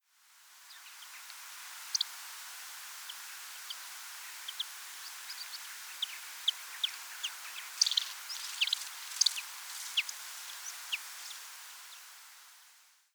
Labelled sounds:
Yellowhammer (Emberiza citrinella)
- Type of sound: flight call
- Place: Schiermonnikoog, Schiermonnikoog, Friesland, Netherlands
- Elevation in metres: 0
- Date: 2018-10-20 09:00